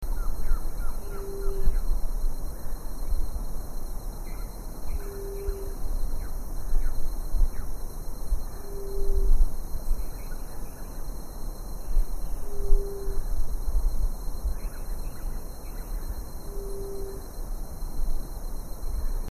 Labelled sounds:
Ruddy Quail-Dove (Geotrygon montana)
- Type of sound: song
- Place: Salseiro, Vidal Ramos, Santa Catarina, Brazil
- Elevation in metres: 440
- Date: 2010-01-15